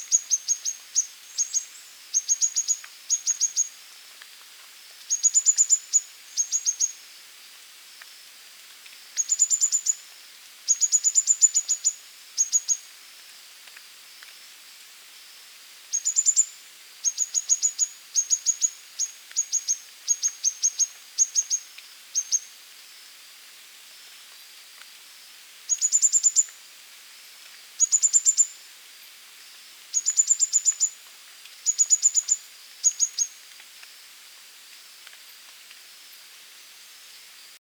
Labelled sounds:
Lina's Sunbird (Aethopyga linaraborae)
- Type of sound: song